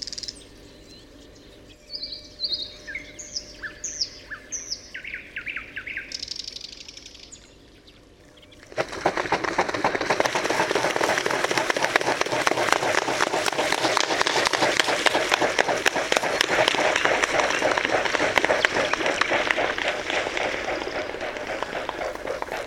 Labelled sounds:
Mute Swan (Cygnus olor)